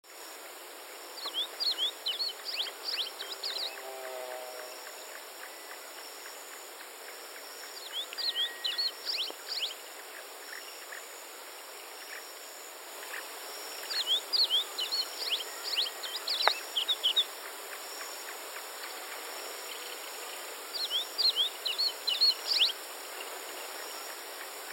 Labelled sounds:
Plumbeous Seedeater (Sporophila plumbea)
- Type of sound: song
- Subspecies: whiteleyana
- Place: Portel, Portel, Pará, Brazil
- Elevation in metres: 10
- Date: 2015-04-26 07:00